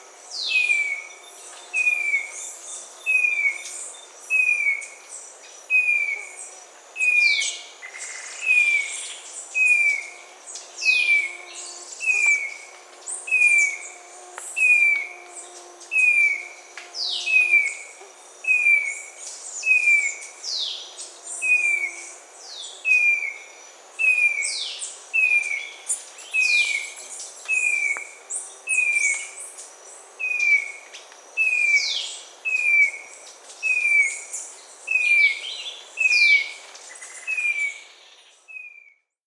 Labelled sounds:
Slaty-capped Shrike-Vireo (Vireolanius leucotis)
- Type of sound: song
- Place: Nuevo Mundo, El Jardin de la sierra, Colombia
- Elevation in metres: 1200
- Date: 2020-12-16 10:00
- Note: same ind as XC610634